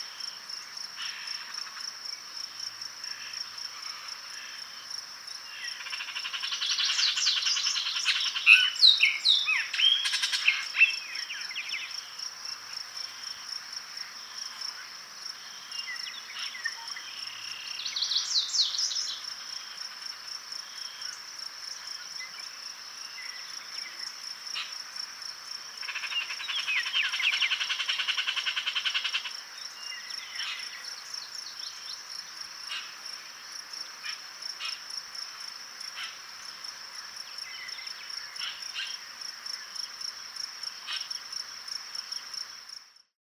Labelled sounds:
Bullock's Oriole (Icterus bullockii)